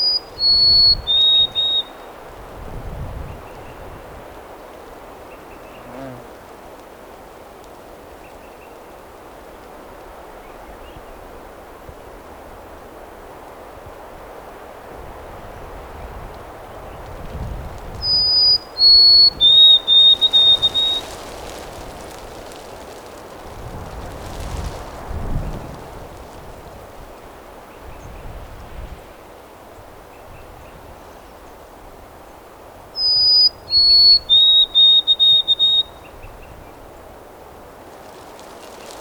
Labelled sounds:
White-throated Sparrow (Zonotrichia albicollis)
- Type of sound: song